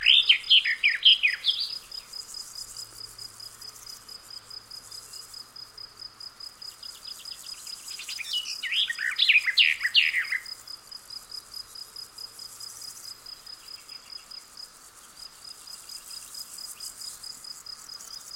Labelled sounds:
Garden Warbler (Sylvia borin)
- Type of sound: song
- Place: Vouillé, Vienne, Nouvelle-Aquitaine, France
- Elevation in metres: 150
- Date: 2017-06-25 19:00
- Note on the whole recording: Mixed forest, regenerating plot. Short song-phrases.(no cut)